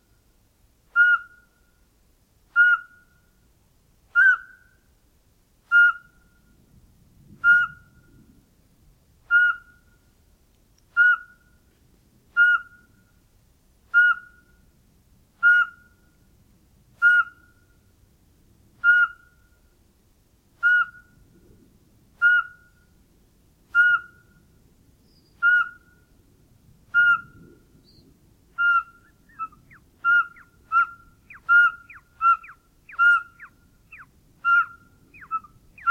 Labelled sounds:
Eurasian Pygmy Owl (Glaucidium passerinum)